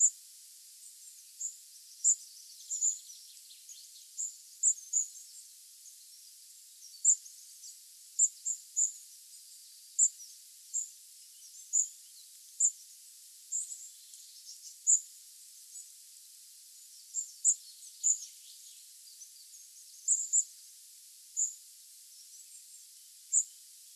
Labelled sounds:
Eurasian Wren (Troglodytes troglodytes)
- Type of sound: begging call